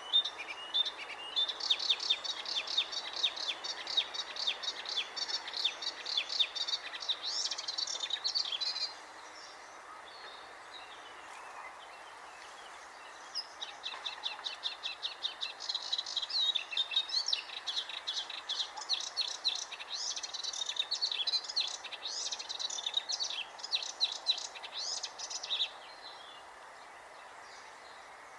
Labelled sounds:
Melodious Warbler (Hippolais polyglotta)